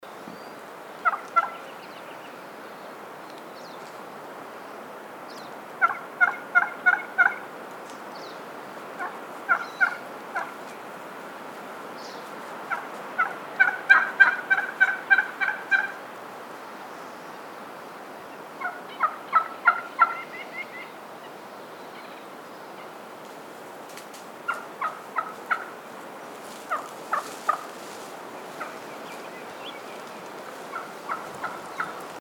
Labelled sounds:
Wild Turkey (Meleagris gallopavo)
- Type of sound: call, (male strutting)
- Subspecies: merriami
- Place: Madera Canyon, Santa Cruz Co., Arizona, United States
- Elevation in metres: 1500
- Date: 2018-04-12 10:30